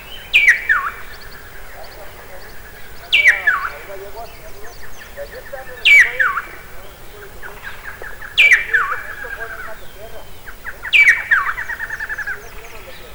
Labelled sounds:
Rosy Thrush-tanager (Rhodinocichla rosea)
- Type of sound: song